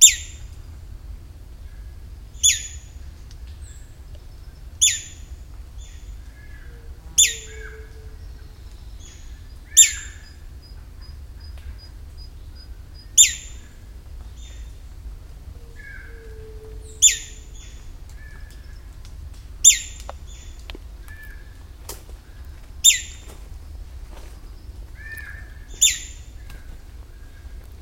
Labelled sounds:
Russet-winged Spadebill (Platyrinchus leucoryphus)
- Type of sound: call